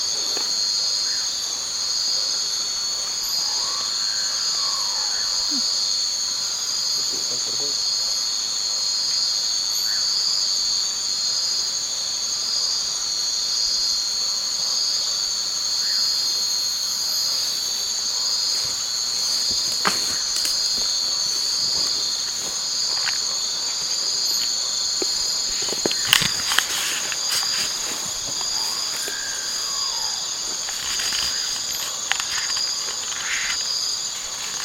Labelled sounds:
Wattled Guan (Aburria aburri)
- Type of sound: song
- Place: Girón, Santander, Colombia
- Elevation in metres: 1000
- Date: 2017-02-25 18:00